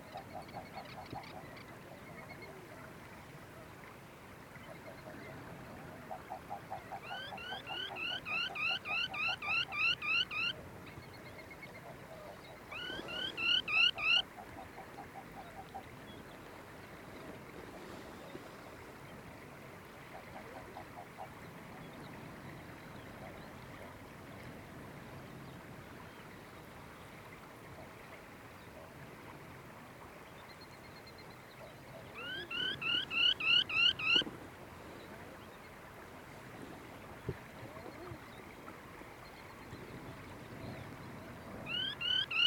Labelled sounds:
Spoon-billed Sandpiper (Calidris pygmaea)